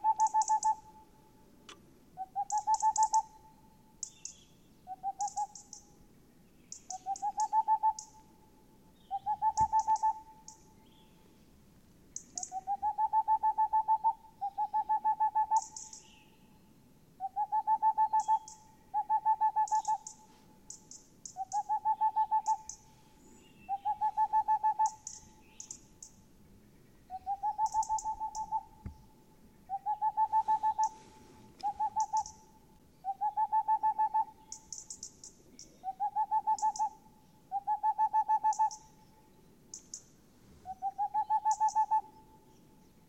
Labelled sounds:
Boreal Owl (Aegolius funereus)
- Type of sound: song